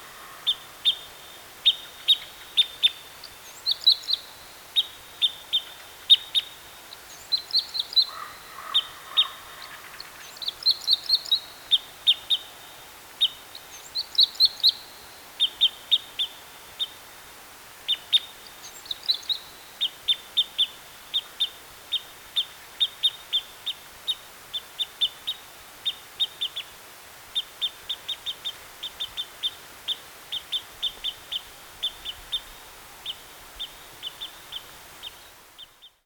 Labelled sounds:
Parrot Crossbill (Loxia pytyopsittacus)
- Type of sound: flight call